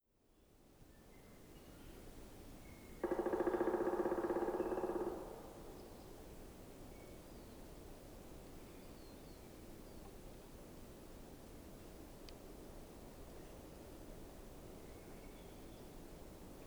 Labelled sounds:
Black Woodpecker (Dryocopus martius)
- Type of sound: call, drumming, flight call, song
- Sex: female, male
- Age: adult
- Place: Iia, Saarde Parish, Viljandi maakond, Estonia
- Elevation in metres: 50
- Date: 2020-03-24 06:30
- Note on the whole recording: Pair at their territory revealing many of the typical calls of the species including drumming, "klii", "mewing" mating call, "kwi-kwi-kwi.." series. A long recording!